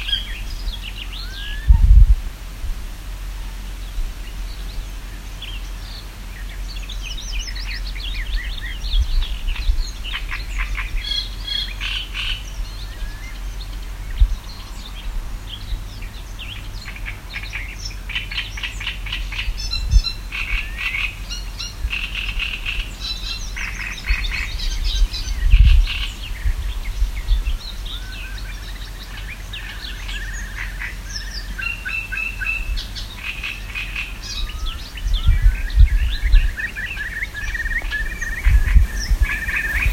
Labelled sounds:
Great Reed Warbler (Acrocephalus arundinaceus)
- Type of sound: song